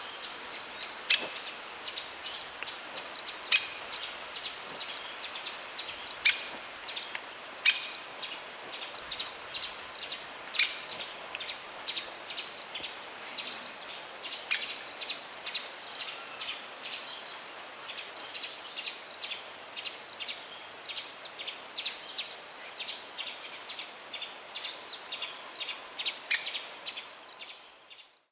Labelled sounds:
Stripe-breasted Woodpecker (Dendrocopos atratus)
- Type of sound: call